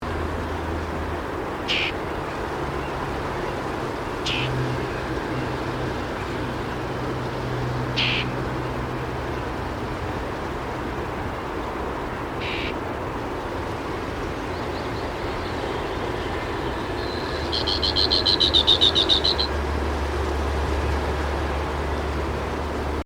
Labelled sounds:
Common Whitethroat (Curruca communis)
- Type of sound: call, song
- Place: Cults, Aberdeenshire, Scotland, United Kingdom
- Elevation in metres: 10
- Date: 2015-06-22 16:30
- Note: Four calls from the bird, then a song of an unusual, quite atypical, type. The bird was breeding and was seen carrying food. Other Whitethroats with normal songs were present nearby. Same bird as XC263839